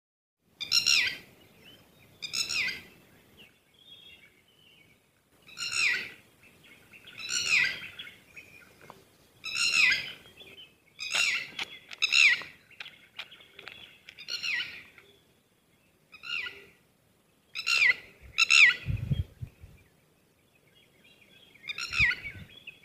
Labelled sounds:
Red-wattled Lapwing (Vanellus indicus)
- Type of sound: call, flight call
- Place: Pale-Velsao, Goa, India
- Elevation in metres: 10
- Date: 2014-06-29 09:00